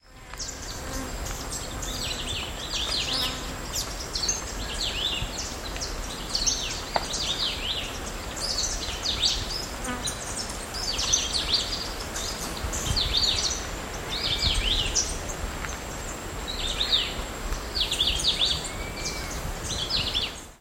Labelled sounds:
Buff-cheeked Greenlet (Pachysylvia muscicapina)
- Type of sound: song
- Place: Rio Grande forest reserve, Bolívar, Venezuela
- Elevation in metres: 160
- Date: 2015-02-05 09:30